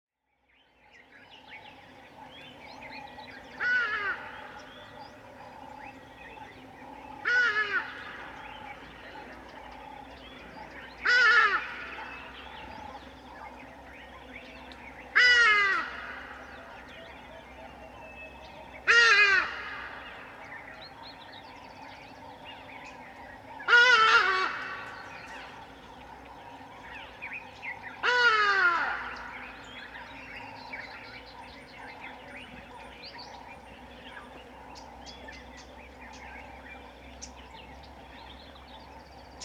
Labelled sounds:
Hadada Ibis (Bostrychia hagedash)
- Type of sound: call
- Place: Kafue National Park, Zambia
- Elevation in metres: 1100
- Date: 2023-08-26 06:30